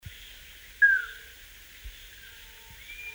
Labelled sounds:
Lance-tailed Manakin (Chiroxiphia lanceolata)
- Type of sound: song
- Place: Colombia Reserva Los Besotes_Vereda Los Besotes (Cerro Los Besotes), municipio Valledupar, Cesar, Colombia
- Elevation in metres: 360
- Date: 2001-05-22 10:19